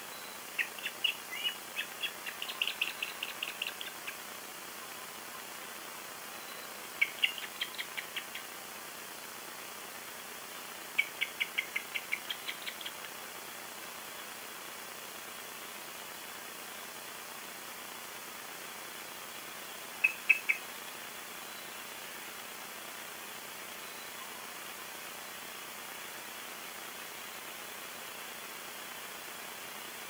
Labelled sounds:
Crested Honey Buzzard (Pernis ptilorhynchus)
- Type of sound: call
- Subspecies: orientalis
- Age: nestling
- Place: Northern Taiwan, Taiwan
- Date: 2021-07-09 14:18